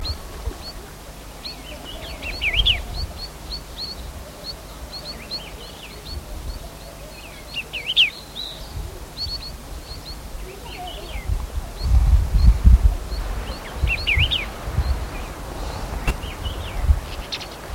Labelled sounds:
Brown-cheeked Laughingthrush (Trochalopteron henrici)
- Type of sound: song
- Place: 1 hour from Lhasa, China
- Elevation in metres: 1
- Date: 2005-06-24
- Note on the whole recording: Previously published on AVoCet as AV5148. Certainty: 100%. ID determined by: not specifically indicated; recordist normally sees birds recorded and indicates if any question; very similar to XC 23933. GPS: Google Earth. Habitat: steep scrubby slopes, heavily grazed. chattering calls narration sounds fast